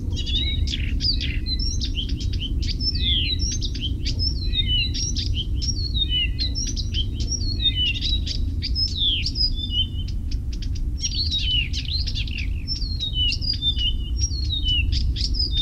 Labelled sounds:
Blyth's Reed Warbler (Acrocephalus dumetorum)